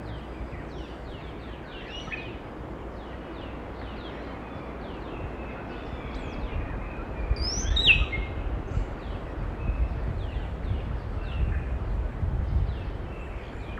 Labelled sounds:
Polynesian Starling (Aplonis tabuensis)
- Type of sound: song
- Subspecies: vitiensis
- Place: Mt Des Voeux Rd., Taveuni, Fiji
- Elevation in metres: 500
- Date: 2009-07-22 10:00
- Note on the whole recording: naturally singing.seen